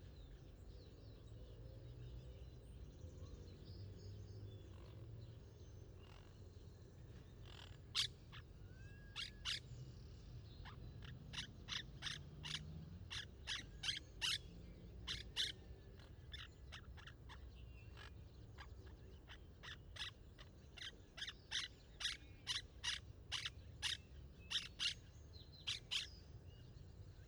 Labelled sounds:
Monk Parakeet (Myiopsitta monachus)
- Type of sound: call